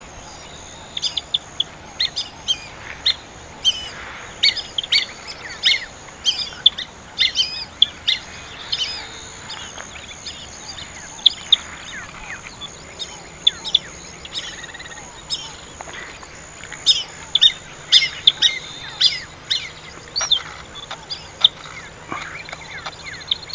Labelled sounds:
Black-bellied Whistling Duck (Dendrocygna autumnalis)
- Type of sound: flight call
- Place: Bachaquero, Venezuela
- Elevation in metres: 0
- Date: 2011-03-16 08:00